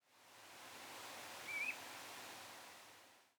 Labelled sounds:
Common Ringed Plover (Charadrius hiaticula)
- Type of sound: nocturnal flight call
- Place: Baix Ebre (near L'Ametlla de Mar), Tarragona, Catalunya, Spain
- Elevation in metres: 20
- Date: 2023-04-21 04:30